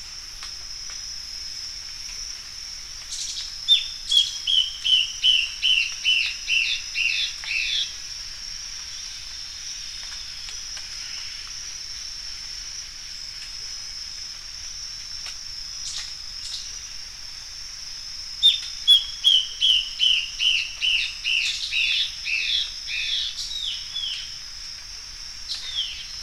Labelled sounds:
Yellow-browed Antbird (Hypocnemis hypoxantha)
- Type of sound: song